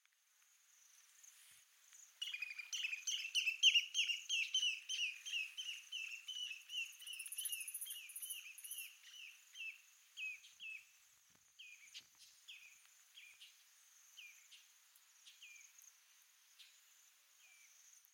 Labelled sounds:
Common Redshank (Tringa totanus)
- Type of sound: flight call
- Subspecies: totanus
- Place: Lagune de Somone, Senegal
- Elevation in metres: 0
- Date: 2015-09-25 18:30
- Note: Calls on take-off